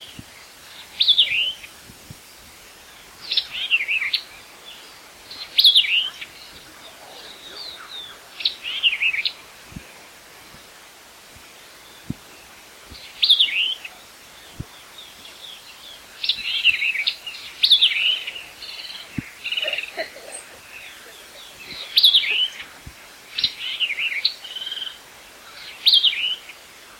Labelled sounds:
White-eyed Vireo (Vireo griseus)
- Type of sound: call, song
- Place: Hato Nuevo, Chinandega, Nicaragua
- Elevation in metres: 20
- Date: 2015-05-28 05:30